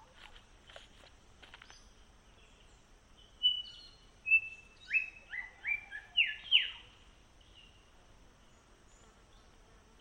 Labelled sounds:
Grey Whistler (Pachycephala simplex)
- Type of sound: song